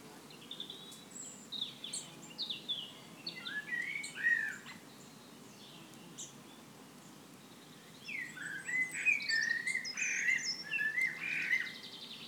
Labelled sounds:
Common Blackbird (Turdus merula)
- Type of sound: song